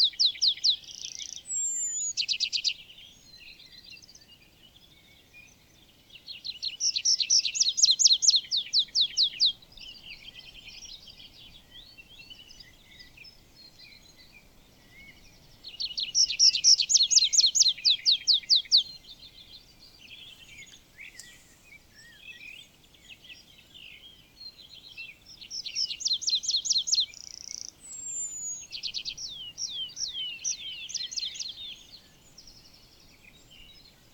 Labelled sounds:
Tree Pipit (Anthus trivialis)
- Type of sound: song